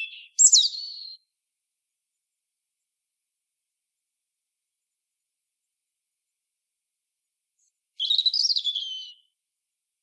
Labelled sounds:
European Robin (Erithacus rubecula)
- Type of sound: song